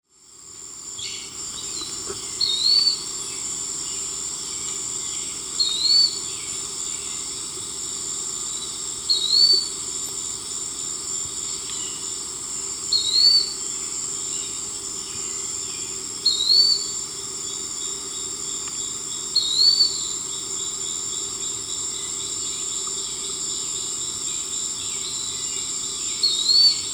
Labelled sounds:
Eastern Wood Pewee (Contopus virens)
- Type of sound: call?
- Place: Sucumbíos: 'Sacha Lodge', n bank Río Napo, Ecuador
- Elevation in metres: 230
- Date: 1995-02-10 17:20